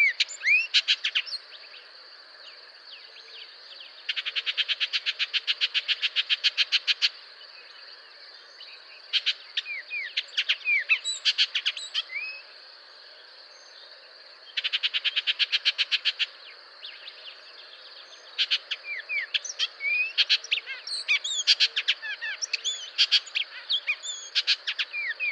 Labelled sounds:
Bullock's Oriole (Icterus bullockii)